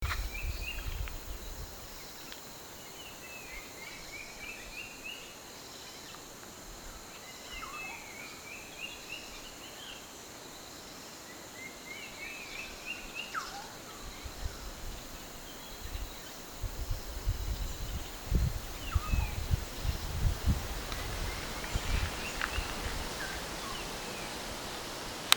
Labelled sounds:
Fork-tailed Drongo-Cuckoo (Surniculus dicruroides)
- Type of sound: call
- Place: Nilgala, Uva Province, Sri Lanka
- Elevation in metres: 170
- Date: 2013-10-20 11:30
- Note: Habitat : Riverine Forest